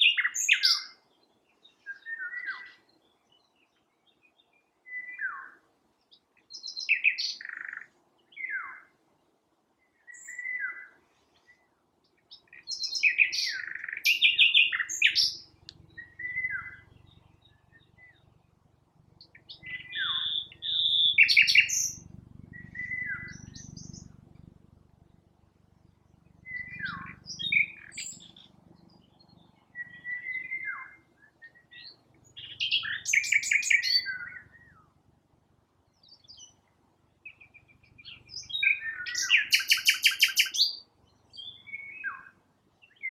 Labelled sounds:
Common Nightingale (Luscinia megarhynchos)
- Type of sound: song